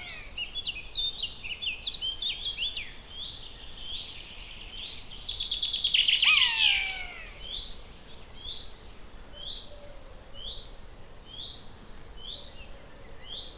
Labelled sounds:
Common Buzzard (Buteo buteo)
- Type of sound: call